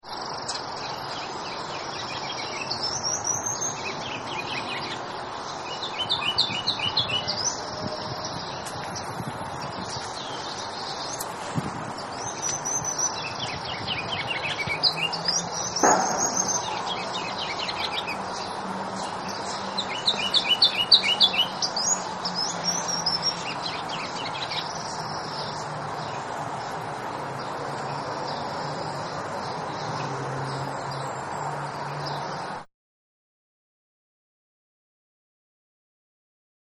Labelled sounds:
Ruby-crowned Kinglet (Corthylio calendula)
- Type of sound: song
- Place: Swan Lake, Victoria, Vancouver Island, BC, Canada
- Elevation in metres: 60
- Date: 2015-04-05 09:40
- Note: Bird approximately eye level, flitting around in shrubs. Red crown quite visible